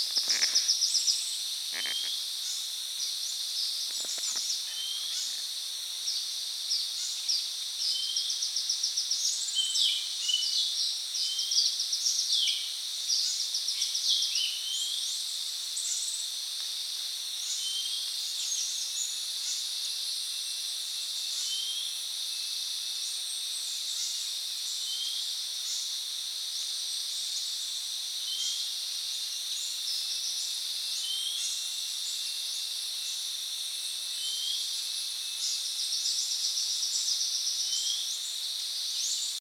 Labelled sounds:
Sulphur-billed Nuthatch (Sitta oenochlamys)
- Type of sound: call